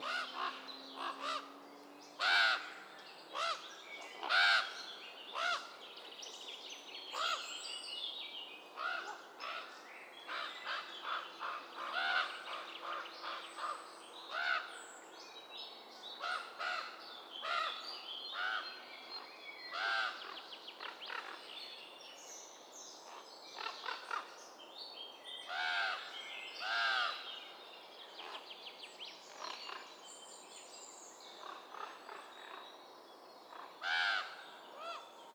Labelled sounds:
Northern Raven (Corvus corax)
- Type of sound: call
- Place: Kreisfreie Stadt Frankfurt am Main (near Frankfurt), Darmstadt, Hessen, Germany
- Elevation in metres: 140
- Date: 2022-05-17 18:00
- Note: family with three kids